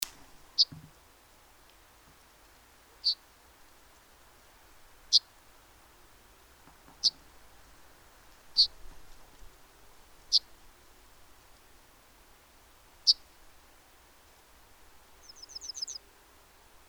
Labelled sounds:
Yellowhammer (Emberiza citrinella)
- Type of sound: song, subsong
- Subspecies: citrinella
- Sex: male
- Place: Łomianki (near Gmina Łomianki), Warsaw West County, Masovian Voivodeship, Poland
- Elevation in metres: 80
- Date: 2013-03-05 16:40
- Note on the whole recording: Calls developing to subsongs and ~ 3/4 tone song; one from the first songs or maybe first in the Year